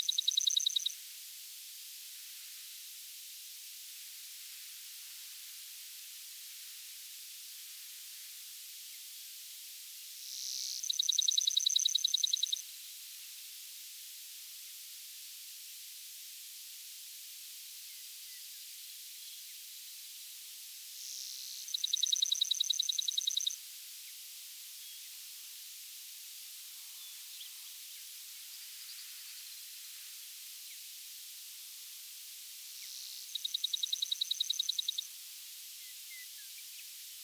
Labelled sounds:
Brewer's Sparrow (Spizella breweri)
- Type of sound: song